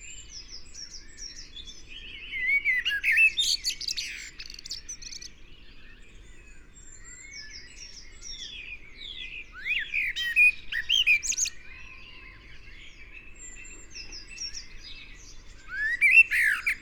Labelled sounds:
Common Blackbird (Turdus merula)
- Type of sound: song